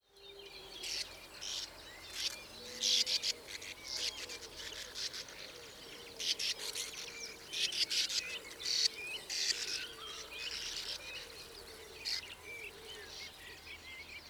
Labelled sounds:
Sand Martin (Riparia riparia)
- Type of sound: alarm call, call
- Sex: female, male
- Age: adult
- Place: Embalse da Fervenza, Brandomil, Zas, Galicia, Spain
- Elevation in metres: 280
- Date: 2023-04-15 10:30
- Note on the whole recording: Flight calls, at the beginning, and at 50 seconds alarm calls